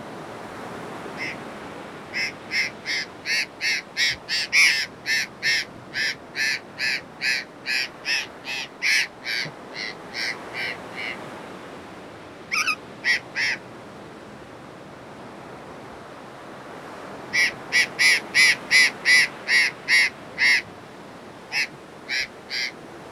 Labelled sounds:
Burrowing Parrot (Cyanoliseus patagonus)